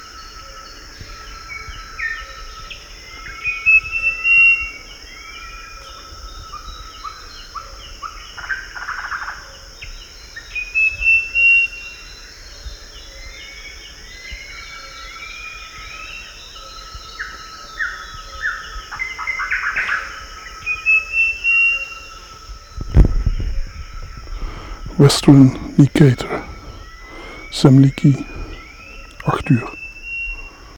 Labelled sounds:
Western Nicator (Nicator chloris)
- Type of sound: song